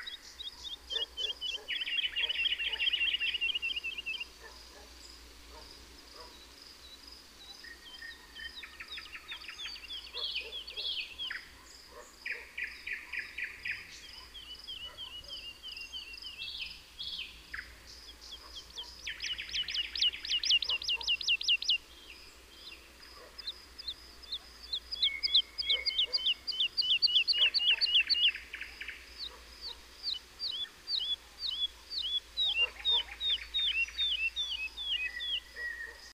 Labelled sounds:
Woodlark (Lullula arborea)
- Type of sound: song